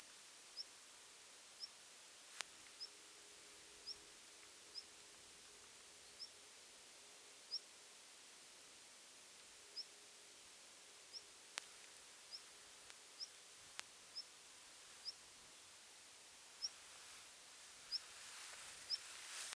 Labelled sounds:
Black Redstart (Phoenicurus ochruros)
- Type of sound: call
- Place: Arrondissement Kortrijk (near Zwevegem), West-Vlaanderen, Vlaams Gewest, Belgium
- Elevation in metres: 60
- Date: 2023-04-04 14:47